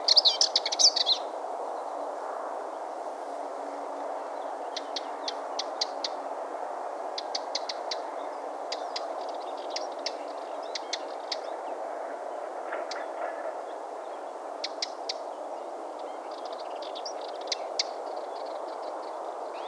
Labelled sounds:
Eastern Subalpine Warbler (Curruca cantillans)